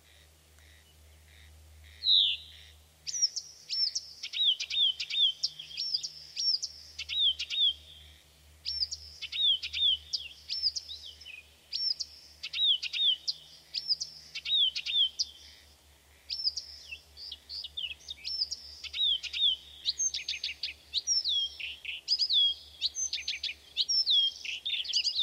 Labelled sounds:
Blyth's Reed Warbler (Acrocephalus dumetorum)
- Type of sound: song